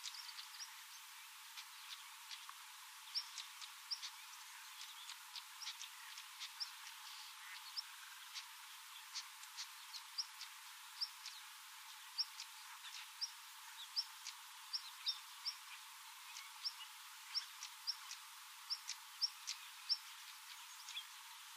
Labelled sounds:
European Stonechat (Saxicola rubicola)